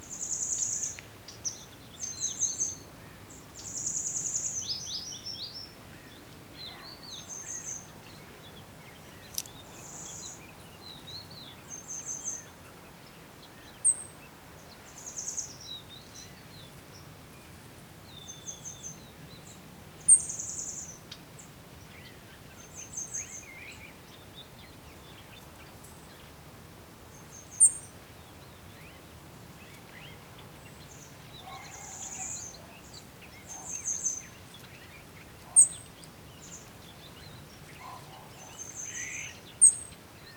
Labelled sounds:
Grey Wagtail (Motacilla cinerea)
- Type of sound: call, song
- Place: Santo Estêvão, Tavira, Faro, Portugal
- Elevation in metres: 10
- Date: 2019-11-08 17:29